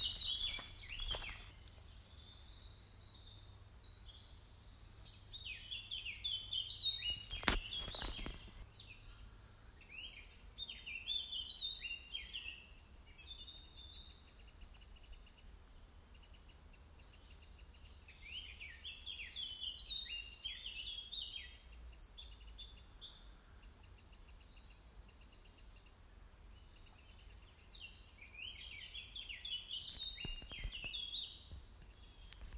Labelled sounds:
Eurasian Blackcap (Sylvia atricapilla)
- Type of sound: song